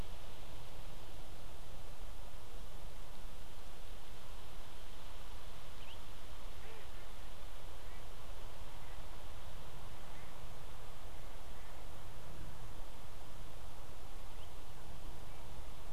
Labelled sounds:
Spotted Redshank (Tringa erythropus)
- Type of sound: nocturnal flight call
- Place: Arrondissement d'Arles (near Arles), Bouches-du-Rhone, Provence-Alpes-Côte d'Azur, France
- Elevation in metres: 0
- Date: 2024-04-01 05:00